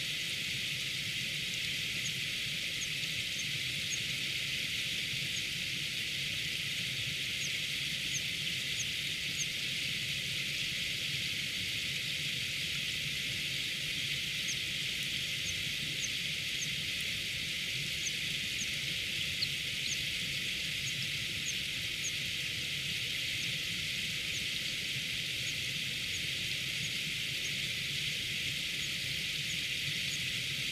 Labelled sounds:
White-throated Dipper (Cinclus cinclus)